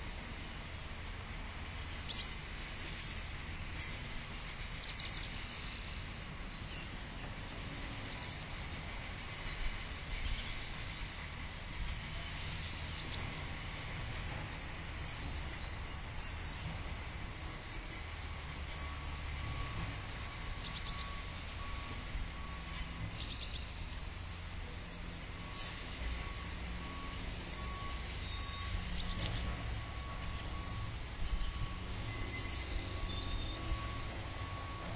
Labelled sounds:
Chestnut-backed Chickadee (Poecile rufescens)
- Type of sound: call